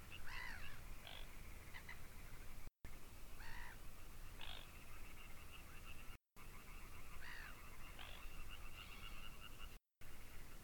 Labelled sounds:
Baillon's Crake (Zapornia pusilla)
- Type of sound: call